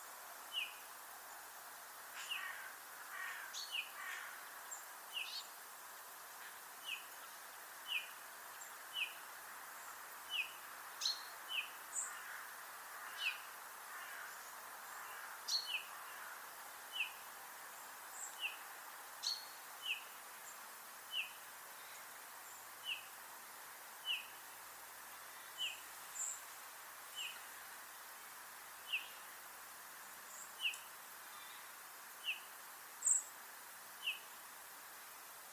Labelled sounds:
Eurasian Bullfinch (Pyrrhula pyrrhula)
- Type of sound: call